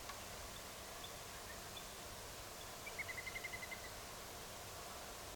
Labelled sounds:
Little Grebe (Tachybaptus ruficollis)
- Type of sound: nocturnal flight call
- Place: Arrondissement de Poitiers (near Liniers), Vienne, Nouvelle-Aquitaine, France
- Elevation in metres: 130
- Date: 2022-03-30 01:00